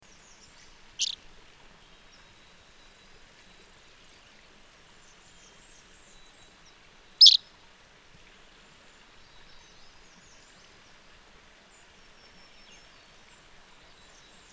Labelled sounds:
Yellow-bellied Flycatcher (Empidonax flaviventris)
- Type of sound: call
- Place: Moose Brook, Coos Co., New Hampshire, United States
- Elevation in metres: 640
- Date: 2011-05-26 10:20
- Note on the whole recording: natural vocalization; this is what BNA calls the 'brrrrt' call. Given from a bird just after an aggressive encounter, perched mid way up a small alder